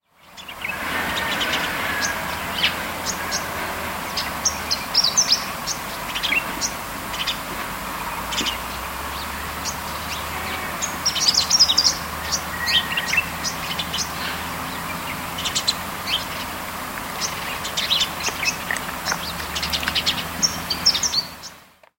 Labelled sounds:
Plain Leaf Warbler (Phylloscopus neglectus)
- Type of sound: call, song
- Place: Khatmat Milalah, Oman
- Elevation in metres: 0
- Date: 2014-10-25 8:06